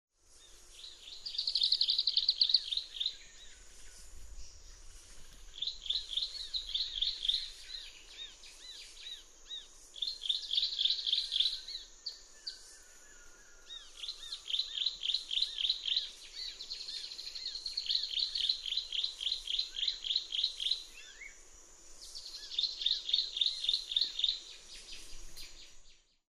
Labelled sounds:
Buff-throated Apalis (Apalis rufogularis)
- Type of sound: song
- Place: Semuliki National Park, Bundibugyo, Western Region, Uganda
- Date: 2022-06-21 15:00